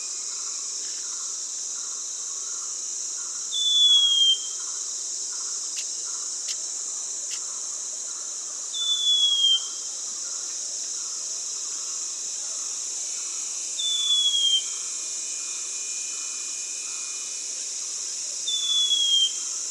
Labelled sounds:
Eyebrowed Wren-Babbler (Napothera epilepidota)